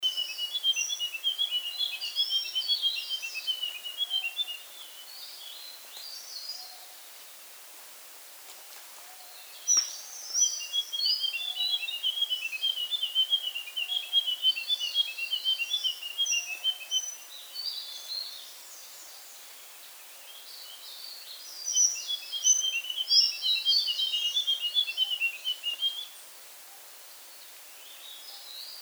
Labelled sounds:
Matinan Blue Flycatcher (Cyornis sanfordi)
- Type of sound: song
- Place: Gunung Ambang, Sulawesi, Indonesia
- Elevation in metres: 1300
- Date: 2014-08-18 08:18
- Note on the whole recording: Same bird as on XC194144, XC194145. In the canopy of montane forest